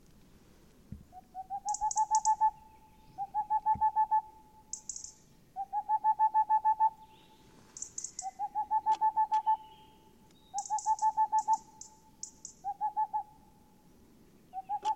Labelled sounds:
Boreal Owl (Aegolius funereus)
- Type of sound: song
- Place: Mellerud Municipality, Västra Götalands län, Sweden
- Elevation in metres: 200
- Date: 2020-04-05 20:30